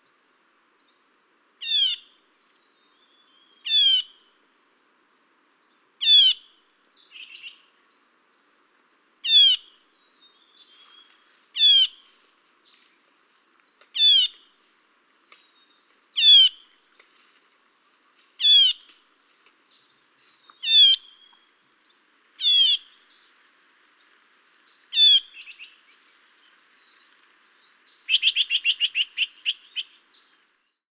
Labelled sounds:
Stripe-throated Yuhina (Yuhina gularis)
- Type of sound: call